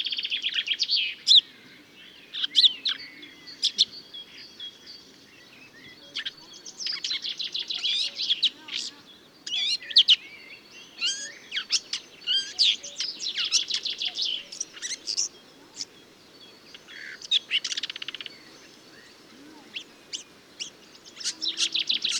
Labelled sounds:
Woodchat Shrike (Lanius senator)
- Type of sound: song